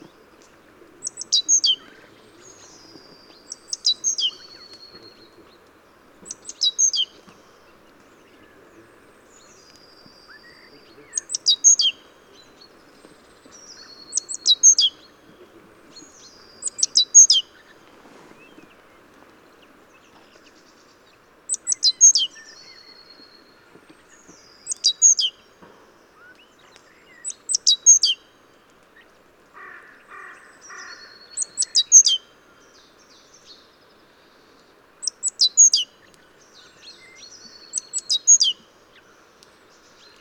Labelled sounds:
Great Tit (Parus major)
- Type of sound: song
- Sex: male
- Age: adult
- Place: Plan d'eau de Saint Clement (near Le Mayet-de-Montagne), Allier, Auvergne-Rhône-Alpes, France
- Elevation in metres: 480
- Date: 2022-02-15 10:30